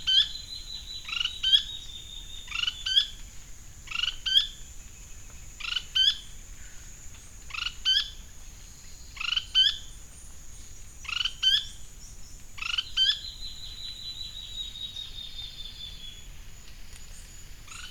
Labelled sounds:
Chestnut-throated Spinetail (Synallaxis cherriei)
- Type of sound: song